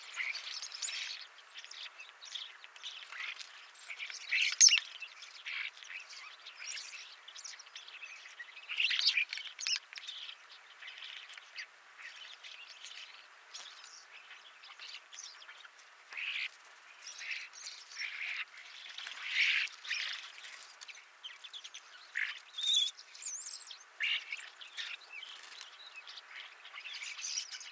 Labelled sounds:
Common Starling (Sturnus vulgaris)